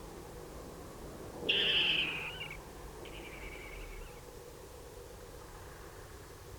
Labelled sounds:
Water Rail (Rallus aquaticus)
- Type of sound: nocturnal flight call
- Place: Tjele, Viborg Municipality, Central Denmark Region, Denmark
- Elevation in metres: 10
- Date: 2024-03-25 20:30